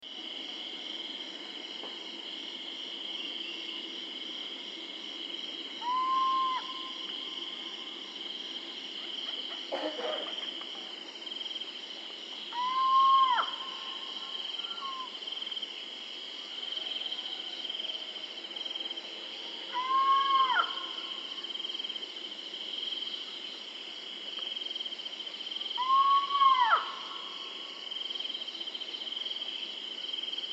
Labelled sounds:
Spot-bellied Eagle-Owl (Bubo nipalensis)
- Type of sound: song
- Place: Kaziranga National Park, Assam (tea plantation), India
- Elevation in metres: 110
- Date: 2013-04-21 03:46